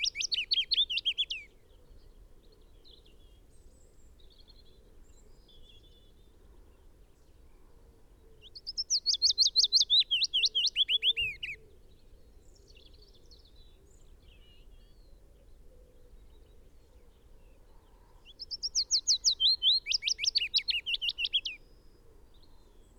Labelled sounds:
Willow Warbler (Phylloscopus trochilus)
- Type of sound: song